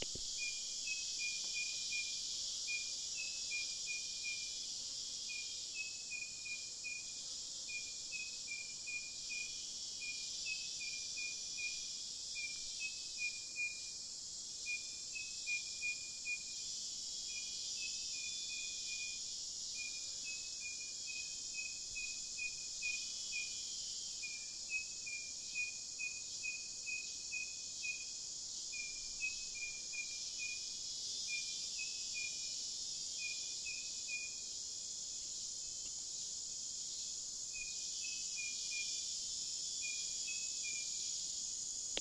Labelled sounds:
Grey-headed Robin (Heteromyias cinereifrons)
- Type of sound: song
- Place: Mount Carbine, Mareeba Shire, Queensland, Australia
- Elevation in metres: 1000
- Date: 2020-03-03 11:30